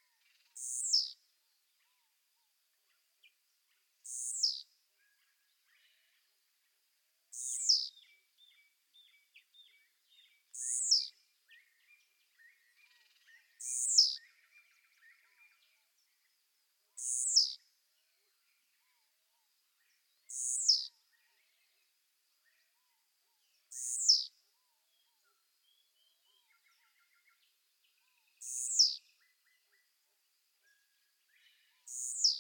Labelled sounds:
Blue-black Grassquit (Volatinia jacarina)
- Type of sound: song